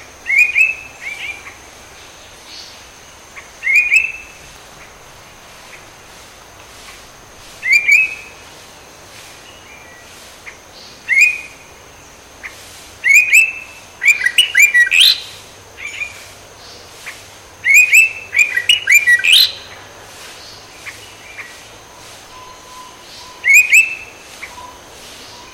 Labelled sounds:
Yellow-browed Bulbul (Acritillas indica)